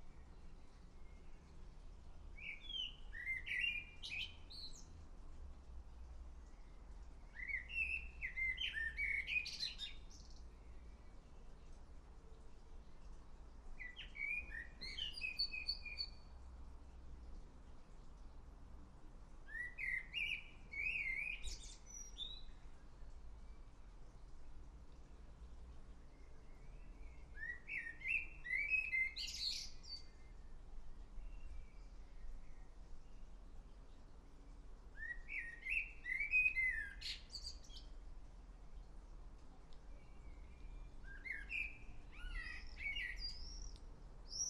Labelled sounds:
Common Blackbird (Turdus merula)
- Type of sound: song